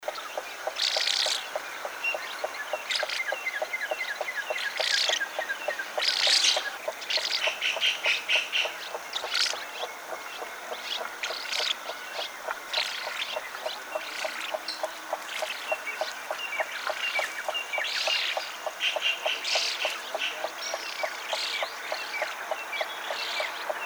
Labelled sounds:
Eurasian Spoonbill (Platalea leucorodia)
- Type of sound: begging call
- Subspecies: leucorodia
- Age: juvenile
- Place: Kavadiya, Surendranagar, Gujarat, India
- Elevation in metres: 60
- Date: 2015-01-17 18:38
- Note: The calls appeared to be made by an immature bird feeding alongside an adult, and occasionally begging. However, it is possible that the adult was also calling